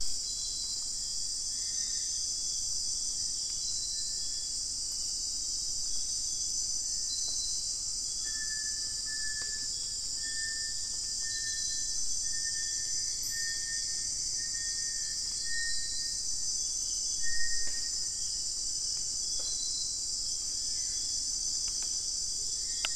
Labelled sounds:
Bartlett's Tinamou (Crypturellus bartletti)
- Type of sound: song
- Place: San Vicente, Orellana, Ecuador
- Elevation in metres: 220
- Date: 2014-07-30 18:00
- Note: Bosque estacionalmente inundado. Sotobosque dominado por Arecaceae